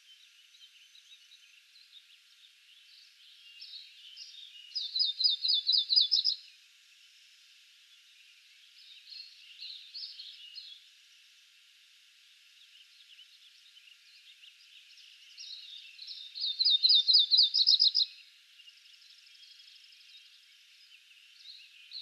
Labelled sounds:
Audubon's Warbler (Setophaga auduboni)
- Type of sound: song